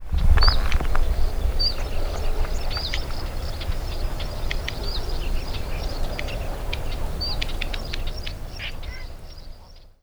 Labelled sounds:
Common Chiffchaff (Phylloscopus collybita)
- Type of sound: call
- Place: Emek HaMayanot (near Kfar Ruppin), Yizrael, North District, Israel
- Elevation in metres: -250
- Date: 2023-01-20 09:00